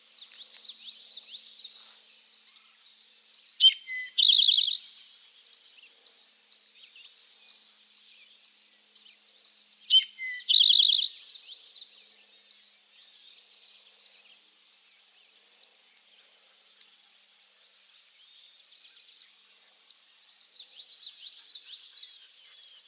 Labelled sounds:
Eastern Towhee (Pipilo erythrophthalmus)